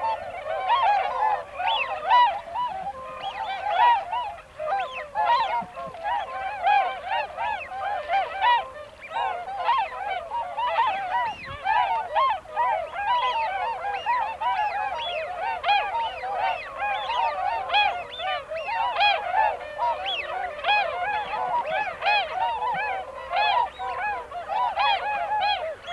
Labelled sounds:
Tundra Swan (Cygnus columbianus)
- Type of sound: call